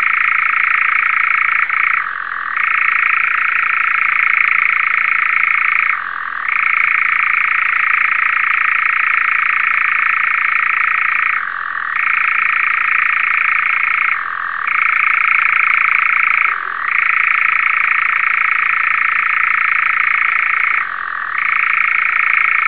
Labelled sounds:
European Nightjar (Caprimulgus europaeus)
- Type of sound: song